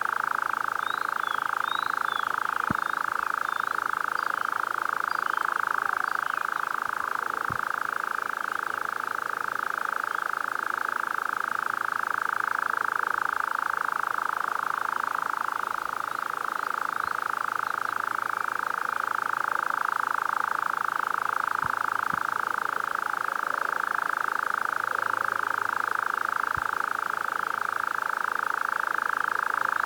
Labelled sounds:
Rufous-cheeked Nightjar (Caprimulgus rufigena)
- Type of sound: song